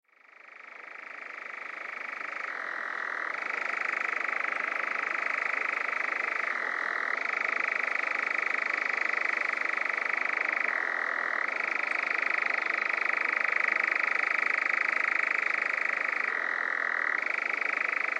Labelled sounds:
European Nightjar (Caprimulgus europaeus)
- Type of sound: song
- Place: Punta dos Espiños, Carreirón, Arousa, Galicia, Spain
- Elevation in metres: 0
- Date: 2022-05-27 22:30